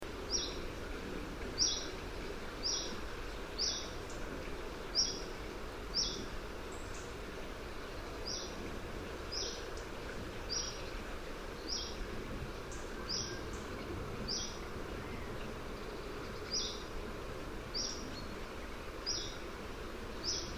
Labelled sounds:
Common Chiffchaff (Phylloscopus collybita)
- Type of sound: call, sweeoo call
- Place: Igualada, Anoia, Catalunya, Spain
- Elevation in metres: 320
- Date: 2016-11-04 11:56